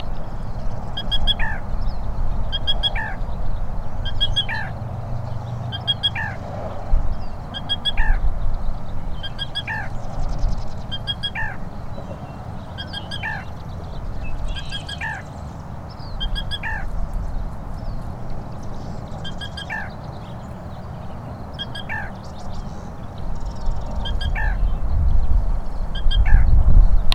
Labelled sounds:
Black Rail (Laterallus jamaicensis)
- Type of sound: song
- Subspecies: coturniculus
- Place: Consumnes River Preserve River Walk Trail, United States
- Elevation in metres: 0
- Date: 2015-05-26 07:00